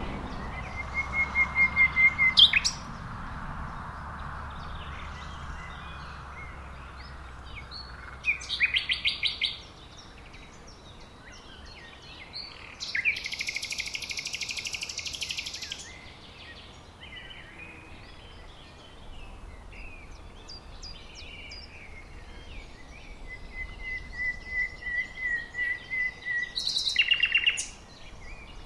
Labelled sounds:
Common Nightingale (Luscinia megarhynchos)
- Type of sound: song